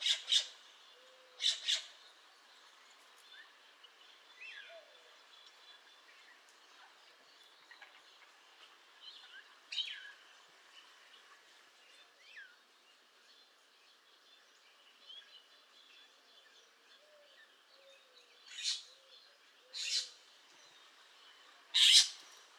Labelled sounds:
Woodhouse's Scrub Jay (Aphelocoma woodhouseii)
- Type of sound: call